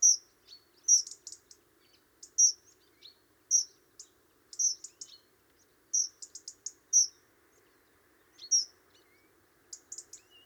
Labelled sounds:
Dunnock (Prunella modularis)
- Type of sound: call